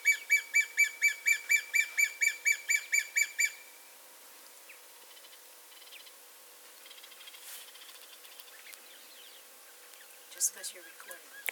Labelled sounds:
Eastern Chanting Goshawk (Melierax poliopterus)
- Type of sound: song
- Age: juvenile
- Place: Meru National Park, Meru County, Kenya
- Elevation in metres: 650
- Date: 2024-03-06 16:55
- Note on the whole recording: Bird singing in thorn tree in arid savannah. Recording amplified, noise below 200 kHz removed, and high pass filter applied using Audacity